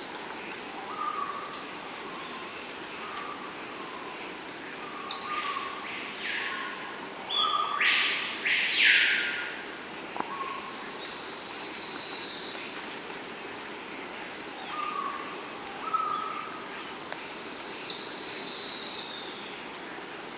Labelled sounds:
Red-billed Pied Tanager (Lamprospiza melanoleuca)
- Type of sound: call